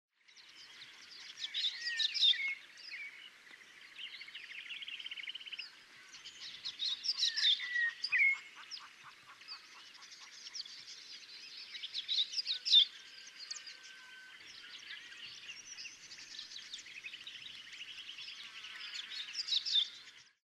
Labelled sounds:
Yellow-bellied Eremomela (Eremomela icteropygialis)
- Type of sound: song
- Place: Engikaret Lark plains woodland edge, Arusha, Tanzania
- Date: 2019-10-30 11:00